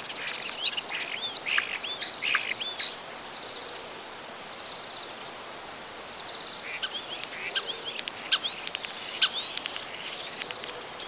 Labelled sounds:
Common Starling (Sturnus vulgaris)
- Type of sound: song